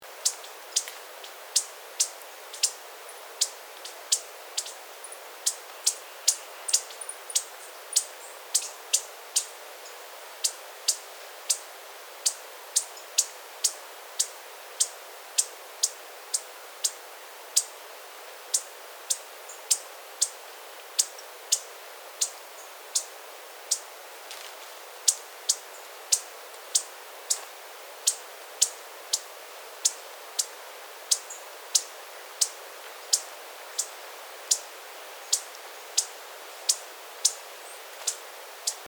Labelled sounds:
Moustached Brushfinch (Atlapetes albofrenatus)
- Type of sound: call
- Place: RNA Hormiguero de Torcoroma, Ocaña, Norte de Santander, Colombia
- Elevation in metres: 1600
- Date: 2008-08-03 10:10